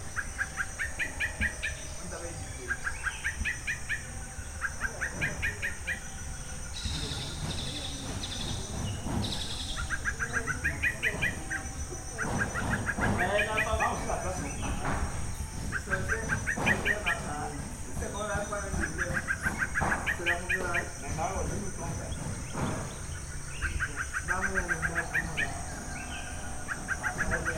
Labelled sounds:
Little Greenbul (Eurillas virens)
- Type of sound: call